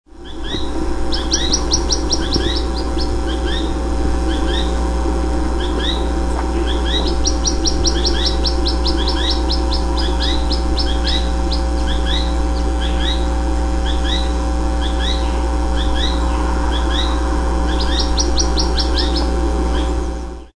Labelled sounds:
'Fuscous Flycatcher sp.nov.' (Cnemotriccus sp)
- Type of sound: call?
- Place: Porompata area, Puno, Peru
- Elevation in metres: 1690
- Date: 2011-05-27 15:35
- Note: After playback. About 2 m. off ground in shrubby area between forest and grassland (natural or man-made habitat?)